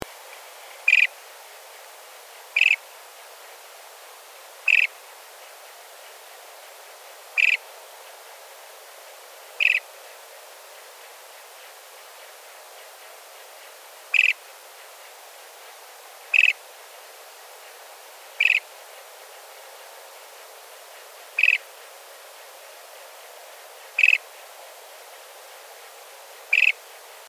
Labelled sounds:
Loggerhead Shrike (Lanius ludovicianus)
- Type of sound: song
- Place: near Arizona City, Pinal Co., Arizona, United States
- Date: 2008-02-22 07:30
- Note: in response to playback; the bird giving this call was fed by the other member of the pair, so presumably was a female bird